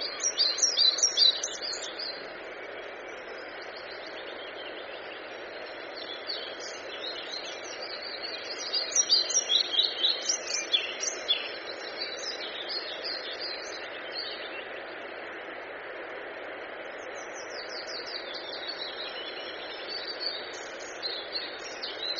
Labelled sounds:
European Pied Flycatcher (Ficedula hypoleuca)
- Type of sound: song